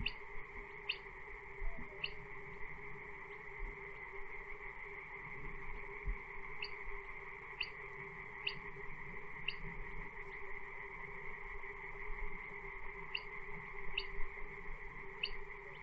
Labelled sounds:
Spotted Crake (Porzana porzana)
- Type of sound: song